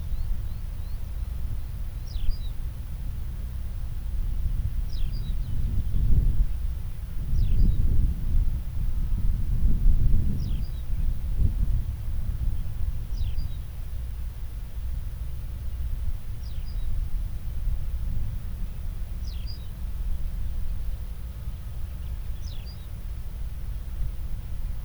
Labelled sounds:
Tawny Pipit (Anthus campestris)
- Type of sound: song